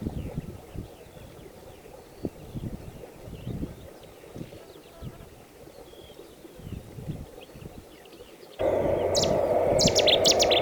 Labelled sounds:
Cetti's Warbler (Cettia cetti)
- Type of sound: song